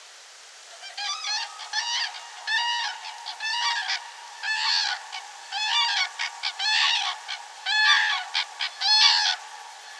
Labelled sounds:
Common Crane (Grus grus)
- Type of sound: alarm call, flight call
- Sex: female, male
- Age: adult
- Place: Landkreis Vorpommern-Greifswald (near Weitenhagen), Mecklenburg-Vorpommern, Germany
- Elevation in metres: 50
- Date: 2021-07-25 13:15
- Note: One Crane was foraging on a bigger meadow when the resident couple came and attacked him; Tascam DR-100 MKiii + 40cm parabola; wav: 48 kHz 24 bit; 48s; mp3: 320 kbps; HP 800 Hz 24 dB; 10s